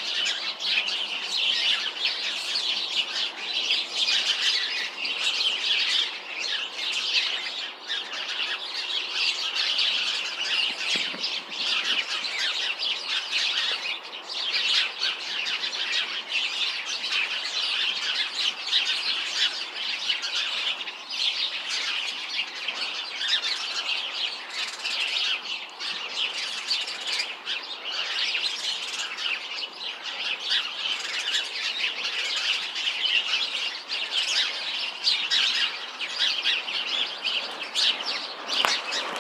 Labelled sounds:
House Sparrow (Passer domesticus)